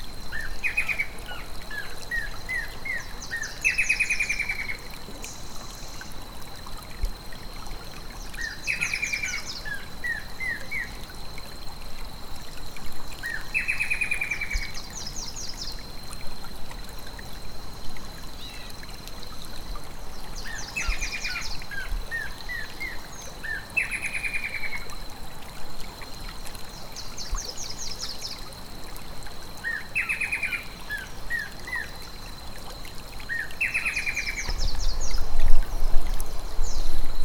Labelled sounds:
Blackish Antbird (Cercomacroides nigrescens)
- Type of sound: song